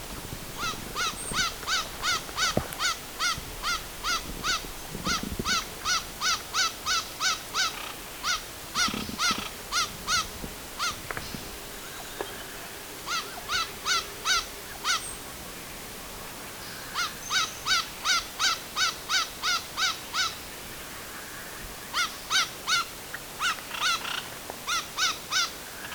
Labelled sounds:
Shelley's Greenbul (Arizelocichla masukuensis)